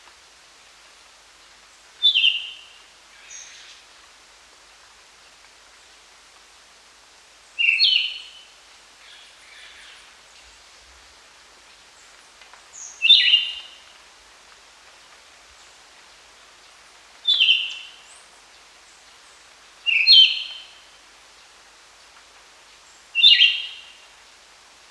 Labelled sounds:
Andean Solitaire (Myadestes ralloides)
- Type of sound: song